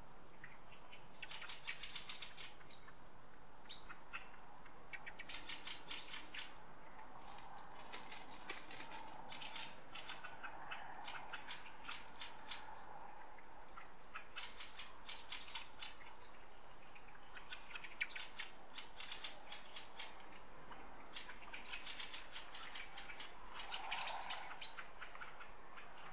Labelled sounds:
Fieldfare (Turdus pilaris)
- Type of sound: call